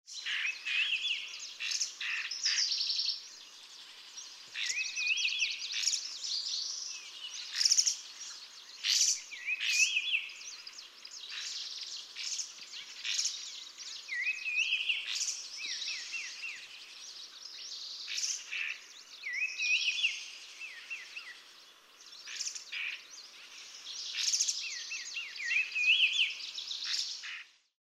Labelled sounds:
Elliot's Laughingthrush (Trochalopteron elliotii)